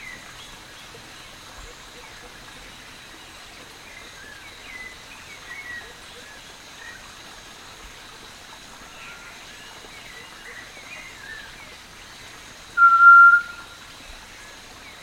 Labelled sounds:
Thicket Tinamou (Crypturellus cinnamomeus)
- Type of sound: song